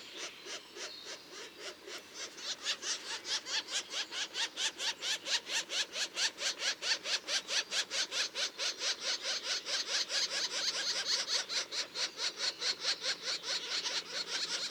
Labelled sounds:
Black Woodpecker (Dryocopus martius)